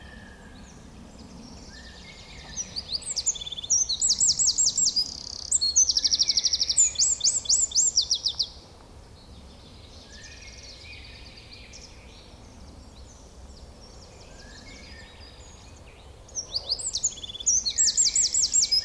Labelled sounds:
Eurasian Wren (Troglodytes troglodytes)
- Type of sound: song
- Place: Arrondissement de Poitiers (near Quinçay), Vienne, Nouvelle-Aquitaine, France
- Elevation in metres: 120
- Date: 2011-03-12 09:00